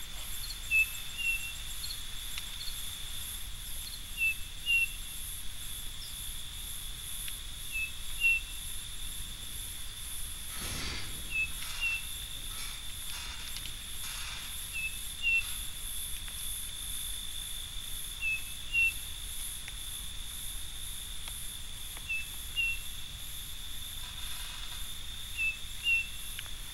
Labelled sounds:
Striped Cuckoo (Tapera naevia)
- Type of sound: song
- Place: Serra da Canastra, Minas Gerais, Brazil
- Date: 2004-08-03 10:30
- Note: ID certainty 100%. (Archiv. tape 330 side A track 4 seq. A)